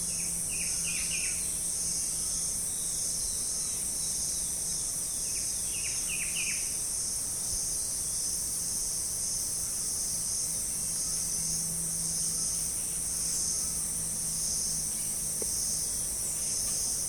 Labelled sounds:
Long-tailed Broadbill (Psarisomus dalhousiae)
- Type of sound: song